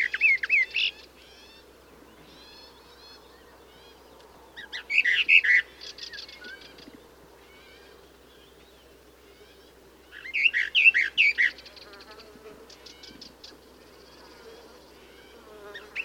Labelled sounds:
Western Orphean Warbler (Curruca hortensis)
- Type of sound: song